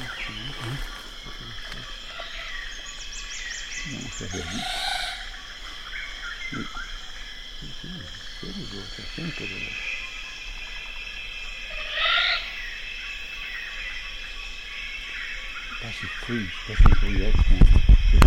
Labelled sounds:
Grey-headed Broadbill (Smithornis sharpei)